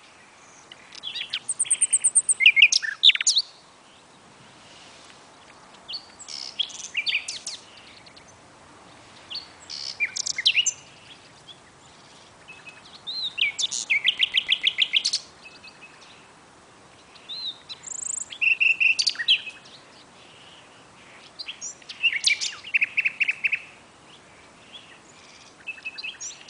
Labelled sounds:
Common Nightingale (Luscinia megarhynchos)
- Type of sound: song